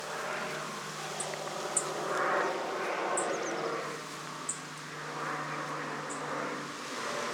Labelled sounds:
Black-faced Bunting (Emberiza spodocephala)
- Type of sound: call
- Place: Ulaanbaatar, Khan-Uul, Ulaanbaatar, Mongolia
- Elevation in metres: 1300
- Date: 2022-09-10 12:00